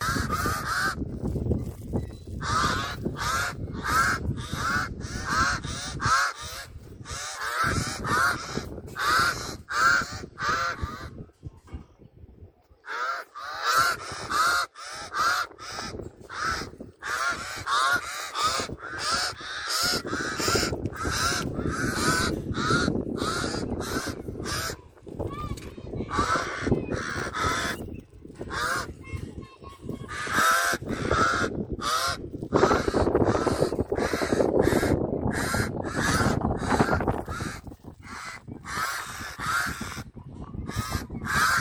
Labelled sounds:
Pied Crow (Corvus albus)
- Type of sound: call
- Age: adult
- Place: Mandegee farm, oloitoktok, Kenya
- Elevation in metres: 1500
- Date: 2022-06-01
- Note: adults near nest with chicks